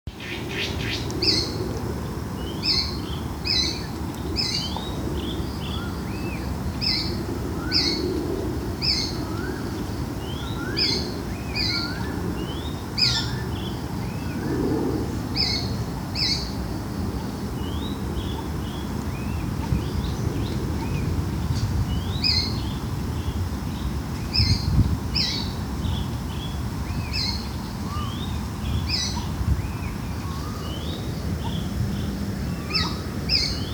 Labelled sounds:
Ashy Drongo (Dicrurus leucophaeus)
- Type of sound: song
- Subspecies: leucogenis
- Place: Tambon Sai Ma, Amphoe Mueang Nonthaburi, Chang Wat Nonthaburi, Thailand
- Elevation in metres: 10
- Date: 2018-01-12 18:00
- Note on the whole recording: Evening song